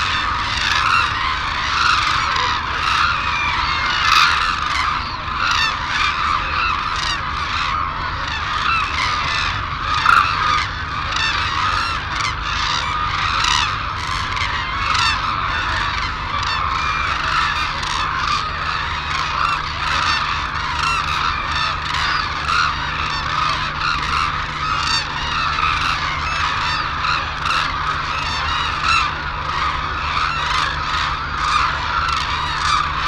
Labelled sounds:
Hooded Crane (Grus monacha)